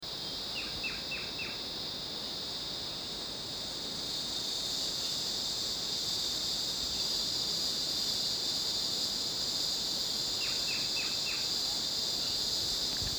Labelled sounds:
Hooded Whistler (Pachycephala implicata)
- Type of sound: song
- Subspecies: implicata
- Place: Turipava to Mt Mbutohaina, Guadalcanal, Solomon Islands
- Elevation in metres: 1400
- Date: 1994-03-11
- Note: one of several song types. GPS: Co-ordinates = Mt Mbutohaina